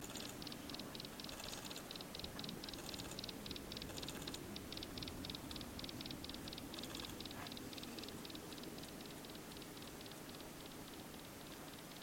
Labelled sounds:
Oriental Plover (Charadrius veredus)
- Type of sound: call, flight call
- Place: Khankhongor, Umnugovi, Mongolia
- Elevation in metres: 1600
- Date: 2017-05-21 05:30